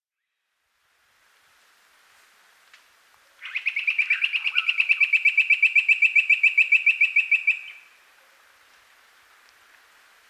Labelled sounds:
Point-tailed Palmcreeper (Berlepschia rikeri)
- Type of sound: song
- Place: Rioja, San Martín, Peru
- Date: 2008-01-01 13:00
- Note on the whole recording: ID certainty 100%. (Archiv. tape 524 side A track 140 seq. A)